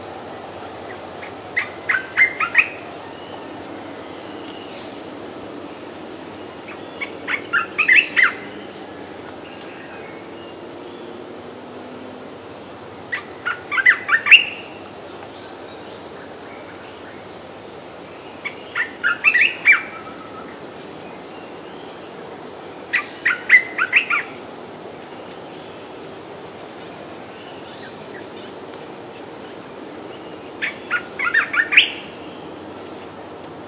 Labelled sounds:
Yellow-vented Bulbul (Pycnonotus goiavier)
- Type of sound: song
- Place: Near Borneo beach villa, Malaysia
- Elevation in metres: 10
- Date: 2022-08-05 08:39